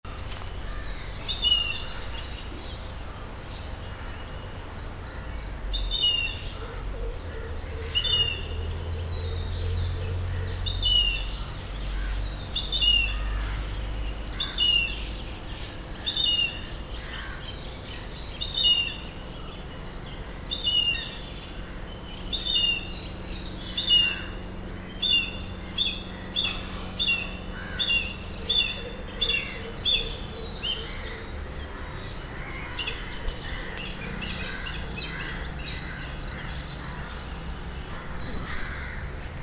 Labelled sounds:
Indian Grey Hornbill (Ocyceros birostris)
- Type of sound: call, flight call
- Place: Perintalmanna, Malappuram, Kerala, India
- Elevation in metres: 60
- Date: 2020-12-22 07:30